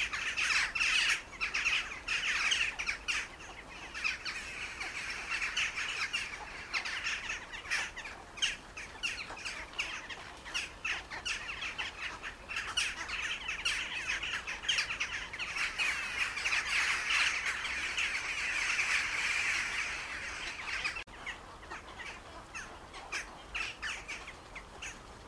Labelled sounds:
Western Jackdaw (Coloeus monedula)
- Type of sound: call